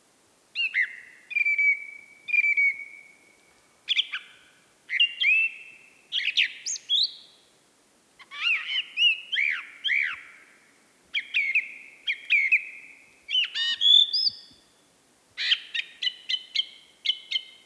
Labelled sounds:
Mistle Thrush (Turdus viscivorus)
- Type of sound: song
- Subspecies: bonapartei
- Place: Dzhukey, Kazakhstan
- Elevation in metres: 398
- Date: 2011-05-07 21:16